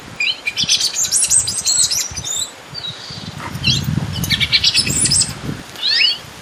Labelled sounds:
Palm Tanager (Thraupis palmarum)
- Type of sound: song
- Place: Estreito, Maranhão Fazenda Posse, Brazil
- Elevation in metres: 300
- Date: 2019-07-15 12:12